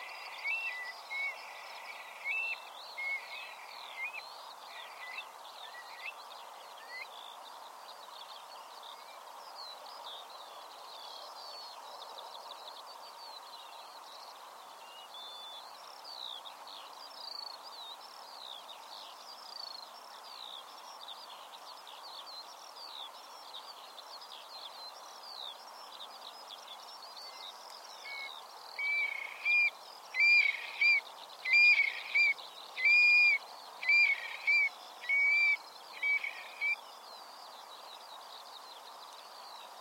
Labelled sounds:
Eurasian Stone-curlew (Burhinus oedicnemus)
- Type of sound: song